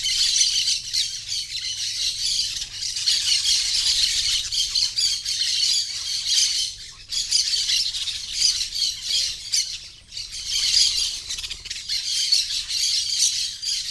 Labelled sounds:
Yellow-chevroned Parakeet (Brotogeris chiriri)
- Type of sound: song